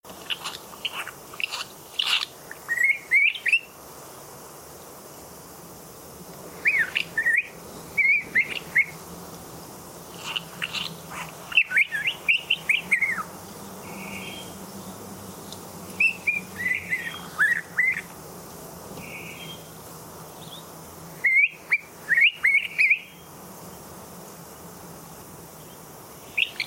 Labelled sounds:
Bokmakierie (Telophorus zeylonus)
- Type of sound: call
- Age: juvenile
- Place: Grahamstown, Western District, Eastern Cape, South Africa
- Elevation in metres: 500
- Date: 2015-11-15 07:00
- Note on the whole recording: Bird heard calling from a thick bush in the early morning. It sounds like a juvenile Bokmakierie learning to call. An adult was calling a bit further down the road